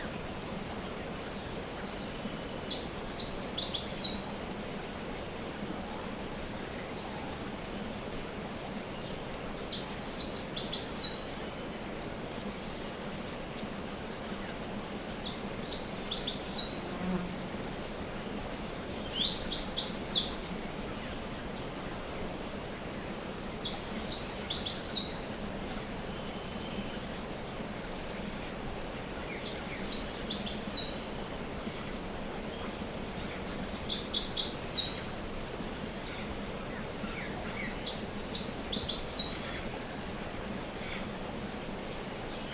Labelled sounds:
Dusky-headed Brushfinch (Atlapetes fuscoolivaceus)
- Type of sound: song